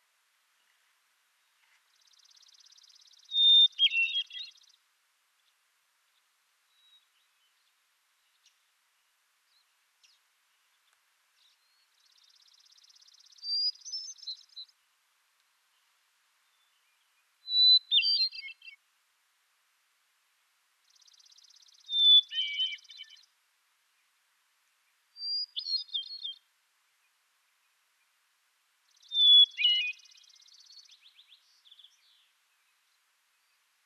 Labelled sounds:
Hermit Thrush (Catharus guttatus)
- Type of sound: song